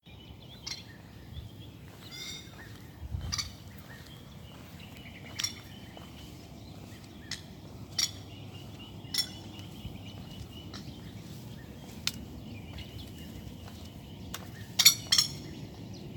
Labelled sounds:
Masked Lapwing (Vanellus miles)
- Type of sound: alarm call
- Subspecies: miles
- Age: adult
- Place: Charles Darwin University, Darwin Municipality, Northern Territory, Australia
- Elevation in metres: 10
- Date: 2021-04-23 06:21
- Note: warning call